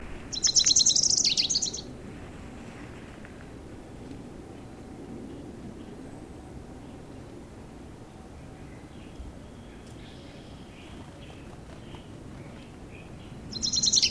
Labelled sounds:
Rufous-crowned Sparrow (Aimophila ruficeps)
- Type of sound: song
- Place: Rubio Canyon, Altadena, San Gabriel Mountains, Los Angeles County, California, United States
- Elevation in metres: 550
- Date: 2017-02-02 08:43
- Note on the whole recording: Recorded in a deep canyon at the bottom in an area of mixed chaparral, dry rocky slopes, and canyon live oak, California bay, and bigleaf maple. Edits: trimmed. Equipment: Sony PCM-M10 and a Sennheiser ME67 Here playback means that I played a few seconds of one my recordings to check it and the bird flew in. The song changed after I did that